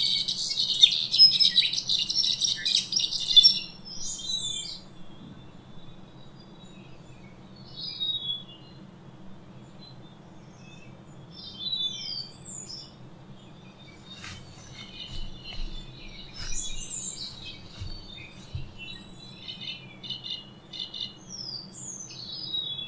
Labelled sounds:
Brown-backed Solitaire (Myadestes occidentalis)
- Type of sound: song